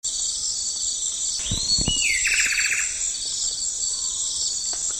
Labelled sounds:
Coraya Wren (Pheugopedius coraya)
- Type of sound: call, song
- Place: Explor Napo Lodge, Peru
- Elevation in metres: 110
- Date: 2008-11-28 09:00